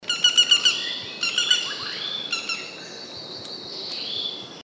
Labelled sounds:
Greater Flameback (Chrysocolaptes guttacristatus)
- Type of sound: flight call
- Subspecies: guttacristatus
- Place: Cát Tiên National Park, Tân Phú, Dong Nai, Vietnam
- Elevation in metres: 140
- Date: 2014-03-15 06:13